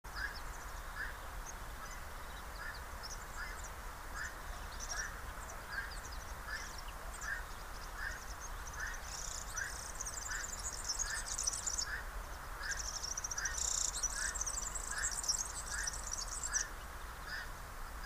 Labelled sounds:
European Serin (Serinus serinus)
- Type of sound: call, song
- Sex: female, male
- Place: espartinas, sevilla, andalucía, Spain
- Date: 2017-01-13
- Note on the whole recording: Grabación hecha en una finca de olivar avandonada